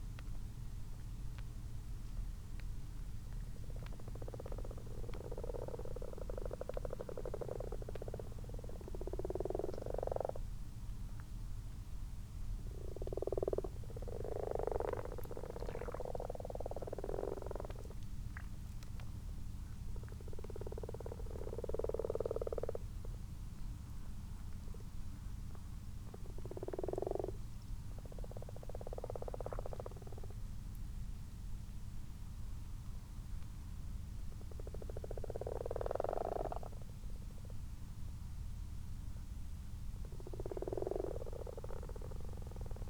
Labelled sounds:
Common Frog (Rana temporaria)
- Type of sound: advertisement call